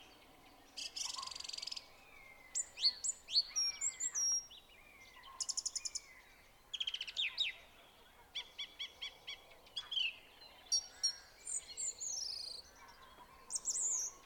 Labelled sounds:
Song Thrush (Turdus philomelos)